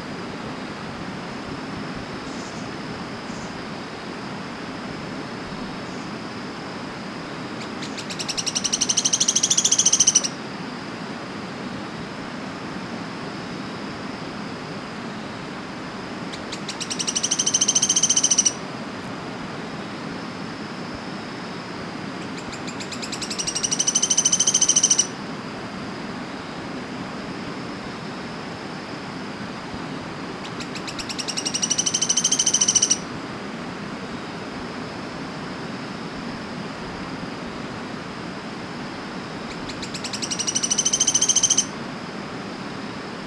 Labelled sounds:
Sharp-tailed Streamcreeper (Lochmias nematura)
- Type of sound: song